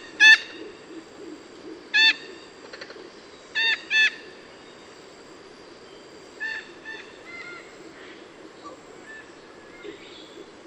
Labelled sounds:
Crimson Shining Parrot (Prosopeia splendens)
- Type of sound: call